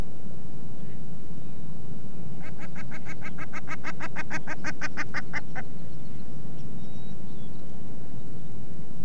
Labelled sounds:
Common Shelduck (Tadorna tadorna)
- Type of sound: flight call
- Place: Tacumshane, Wexford, County Wexford, Ireland
- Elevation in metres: 0
- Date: 2022-05-05 07:30